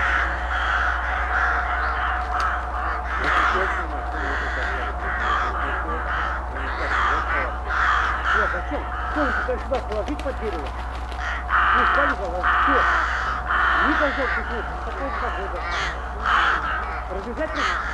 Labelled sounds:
Rook (Corvus frugilegus)
- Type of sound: call